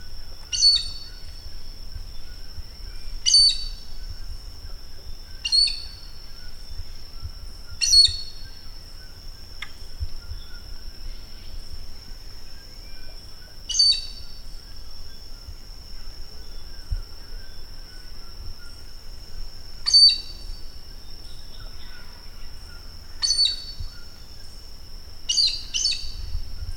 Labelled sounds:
Chestnut-eared Aracari (Pteroglossus castanotis)
- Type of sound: song
- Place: Ipiranga do Norte, Mato Grosso, Brazil
- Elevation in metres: 340
- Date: 2021-10-12 07:00